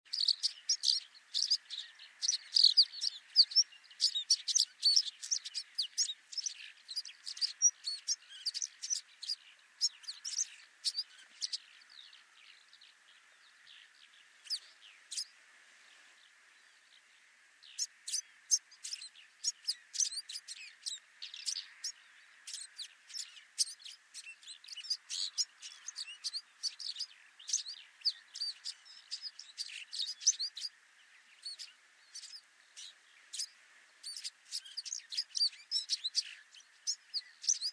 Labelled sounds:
Rufous-necked Snowfinch (Pyrgilauda ruficollis)
- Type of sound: song
- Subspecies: ruficollis
- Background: Twite (Linaria flavirostris)
- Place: Hainan Zangzuzizhizhou, Qinghai Sheng, China
- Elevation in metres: 3480
- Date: 2019-10-01 08:00
- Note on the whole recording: Singing from ground